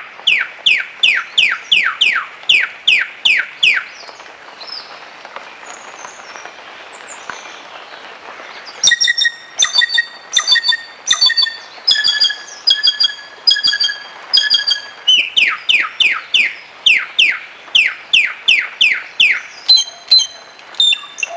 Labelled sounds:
Bare-throated Whistler (Pachycephala nudigula)
- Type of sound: song
- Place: Kelimutu, Kabupaten Ende, Nusa Tenggara Timur, Indonesia
- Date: 1998-08-25